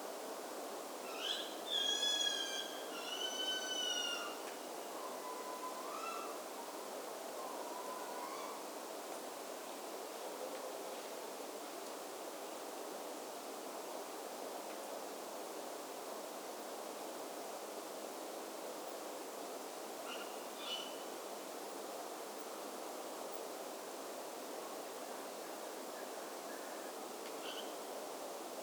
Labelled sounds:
Tawny Owl (Strix aluco)
- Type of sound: call
- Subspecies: sylvatica
- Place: Knott End-on-Sea, Fylde, Lancashire, England, United Kingdom
- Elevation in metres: 0
- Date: 2020-09-14 01:17